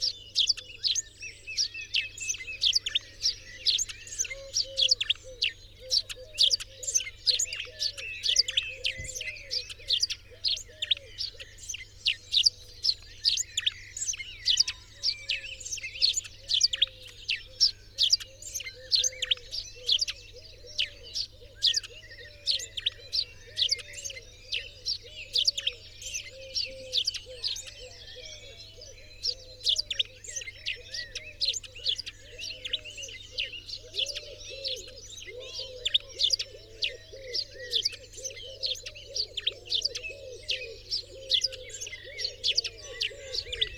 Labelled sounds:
Eurasian Tree Sparrow (Passer montanus)
- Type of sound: call